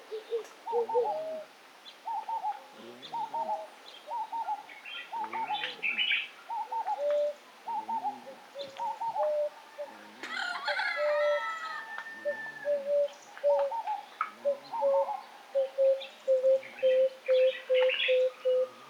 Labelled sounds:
Blue-spotted Wood Dove (Turtur afer)
- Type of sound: song